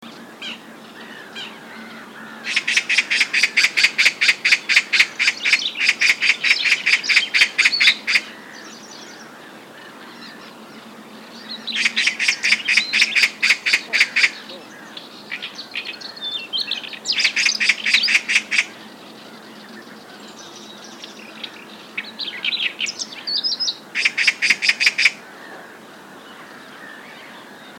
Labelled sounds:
Oriental Magpie (Pica serica)
- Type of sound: call
- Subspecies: serica
- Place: Komsomolsk-on-Amur, gorod Komsomolsk-na-Amure, Khabarovsk Krai, Russian Federation
- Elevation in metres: 20
- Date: 2013-06-13 11:00